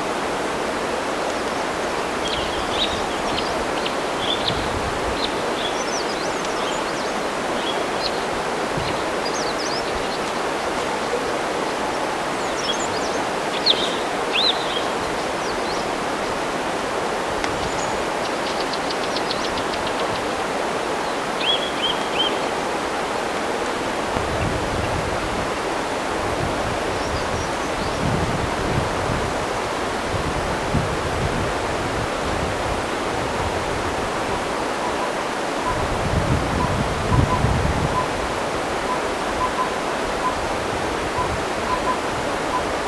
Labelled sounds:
Collared Owlet (Glaucidium brodiei)
- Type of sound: song